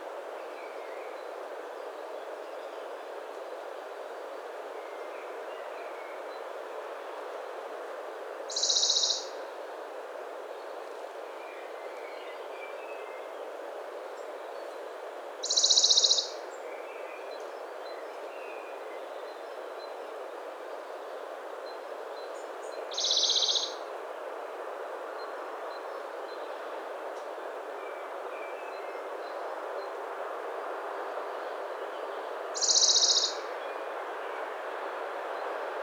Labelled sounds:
Western Bonelli's Warbler (Phylloscopus bonelli)
- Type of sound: song